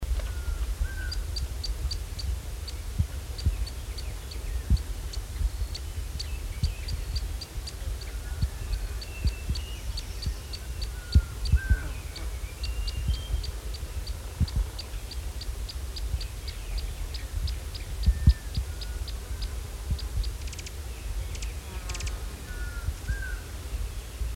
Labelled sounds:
Amazilia Hummingbird (Amazilis amazilia)
- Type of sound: call, song
- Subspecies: azuay
- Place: Azuay: upper Yunguilla Valley, Ecuador
- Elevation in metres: 1650
- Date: 2004-01-28 07:47